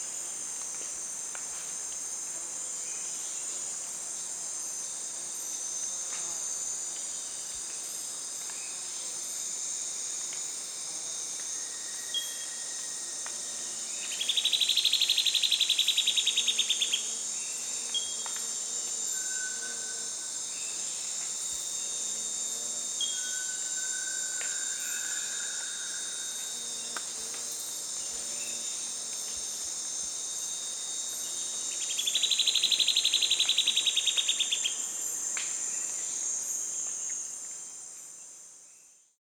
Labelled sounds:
Guianan Woodcreeper (Lepidocolaptes albolineatus)
- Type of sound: song